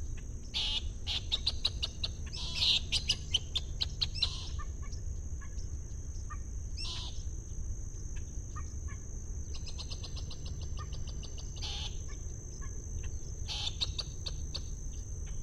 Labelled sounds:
Northern Jacana (Jacana spinosa)
- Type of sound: call